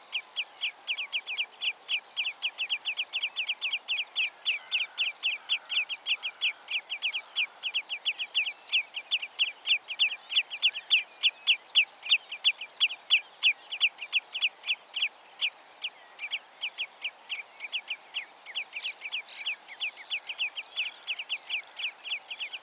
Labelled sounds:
Common Redshank (Tringa totanus)
- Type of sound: alarm call